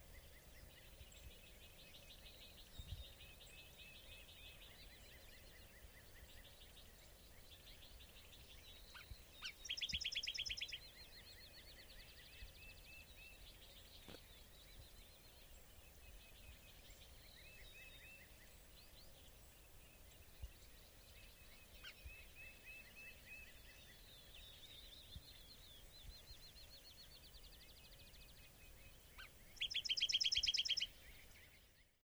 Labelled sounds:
Canyon Towhee (Melozone fusca)
- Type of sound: song